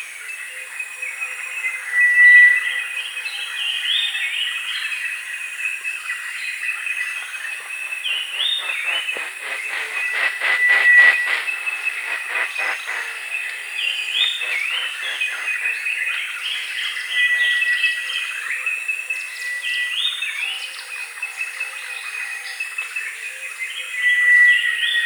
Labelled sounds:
Brown Illadopsis (Illadopsis fulvescens)
- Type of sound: song